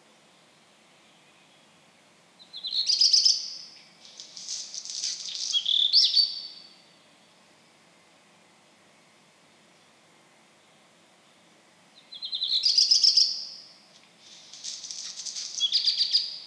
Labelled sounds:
Black Redstart (Phoenicurus ochruros)
- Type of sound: nocturnal flight call